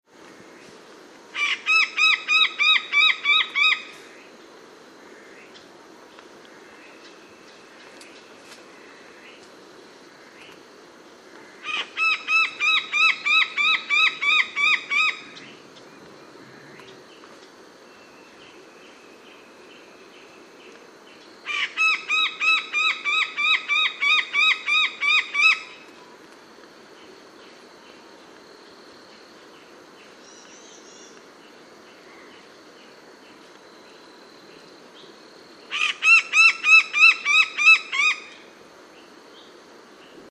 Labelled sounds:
Vogelkop Melidectes (Melidectes leucostephes)
- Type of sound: call
- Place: Arfak Mountains, Vogelkop, Papua, Indonesia
- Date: 2009-08-01